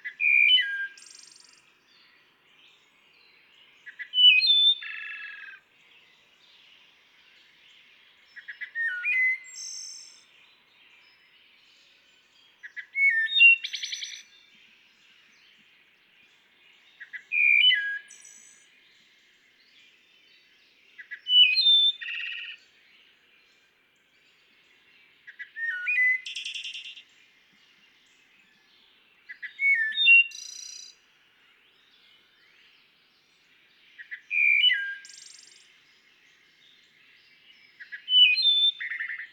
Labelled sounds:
Wood Thrush (Hylocichla mustelina)
- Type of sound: dawn song